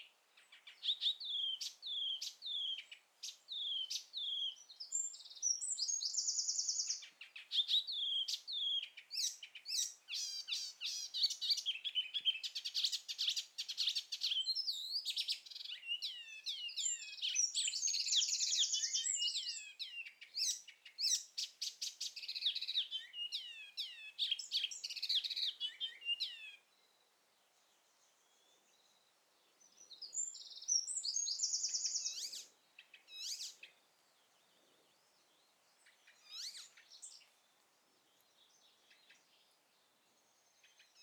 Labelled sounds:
Icterine Warbler (Hippolais icterina)
- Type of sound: song